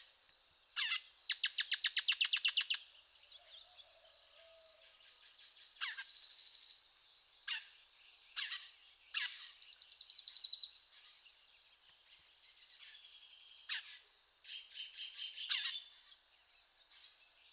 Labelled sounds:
White-throated Towhee (Melozone albicollis)